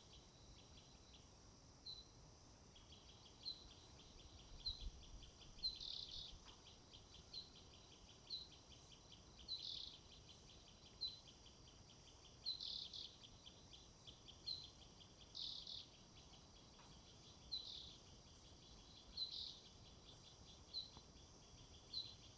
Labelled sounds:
Little Pied Flycatcher (Ficedula westermanni)
- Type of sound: song